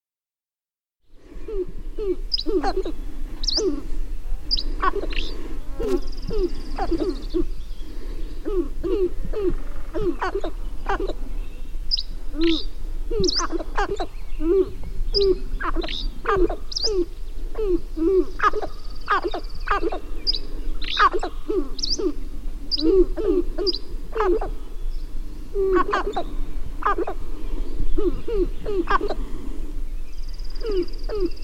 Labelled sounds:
Sharp-tailed Grouse (Tympanuchus phasianellus)
- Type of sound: song
- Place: Fraser-Fort George C, Fraser-Fort George, British Columbia, Canada
- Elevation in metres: 750
- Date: 2018-05-25 07:30